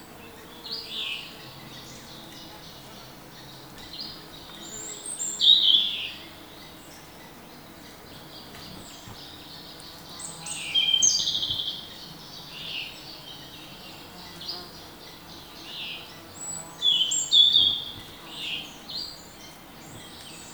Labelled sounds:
European Robin (Erithacus rubecula)
- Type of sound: song